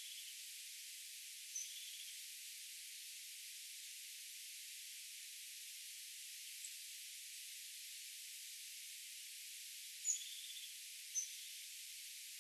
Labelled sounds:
European Crested Tit (Lophophanes cristatus)
- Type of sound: call